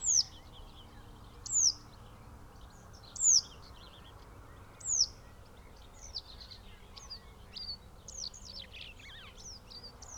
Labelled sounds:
Western Yellow Wagtail (Motacilla flava)